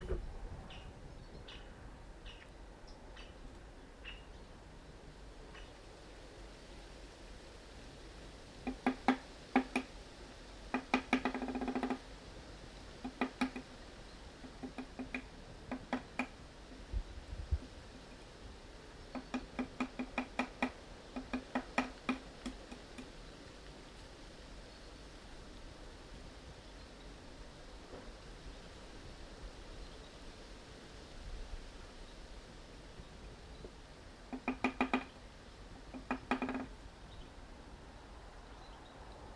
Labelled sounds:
Syrian Woodpecker (Dendrocopos syriacus)
- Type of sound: call, drumming
- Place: Eğirdir, Eğirdir, Isparta, Turkey
- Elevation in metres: 900
- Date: 2021-08-16 13:30
- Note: One or two birds were on the poplar trees during a windy day